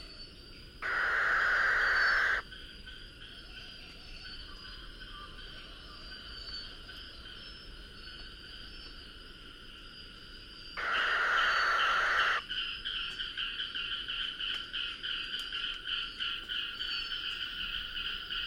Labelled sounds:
Red Owl (Tyto soumagnei)
- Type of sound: call
- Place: Bealanana, Bealanana, Mahajanga, Madagascar
- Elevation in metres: 1200
- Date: 2017-11-12 21:30
- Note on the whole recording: Natural calls from bird high up in canopy